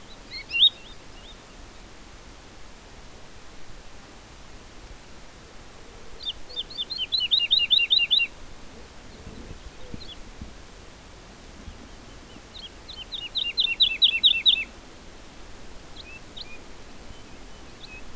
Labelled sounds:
Woodlark (Lullula arborea)